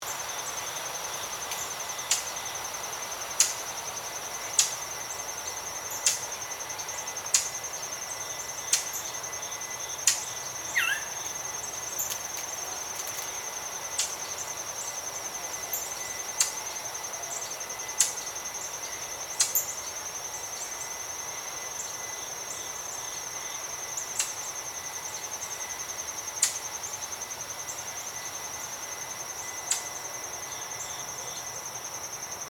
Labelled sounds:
Brown Thrasher (Toxostoma rufum)
- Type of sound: call
- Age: adult
- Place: Kingston Plantation, Myrtle Beach, Horry County, South Carolina, United States
- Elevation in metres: 10
- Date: 2023-09-30 10:00
- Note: About 5m away in manicured shrubbery